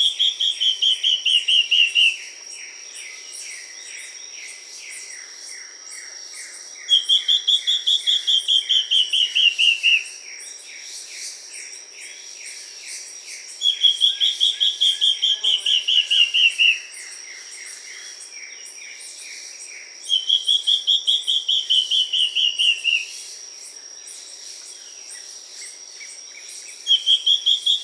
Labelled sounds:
Black-faced Antbird (Myrmoborus myotherinus)
- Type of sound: song